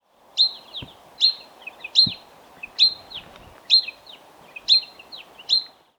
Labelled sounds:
Brown Treecreeper (Climacteris picumnus)
- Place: Monarto Woodlands, The Rural City of Murray Bridge, South Australia, Australia
- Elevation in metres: 200
- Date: 2020-08-23 13:45
- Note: Single bird calling from about a metre above ground in Eucalypt Woodland. Amplification Peak -3.0dB, High Pass Filter 300Hz 12dB, Noise Reduction 300Hz 12dB